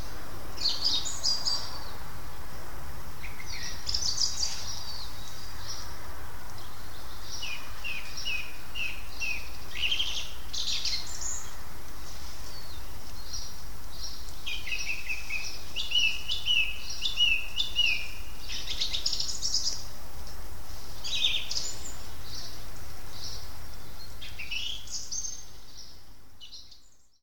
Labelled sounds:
Song Thrush (Turdus philomelos)
- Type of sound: song